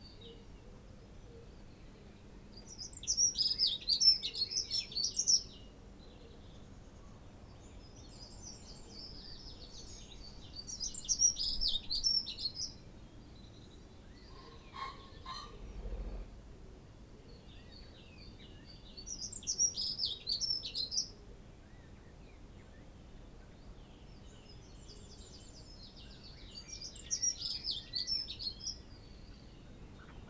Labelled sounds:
Dunnock (Prunella modularis)
- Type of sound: song
- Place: Ryedale District (near Helperthorpe), North Yorkshire, England, United Kingdom
- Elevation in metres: 80
- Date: 2017-03-20 05:45
- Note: Dunnock song ... not filtered ... Olympus LS 11 integral mics ... background noise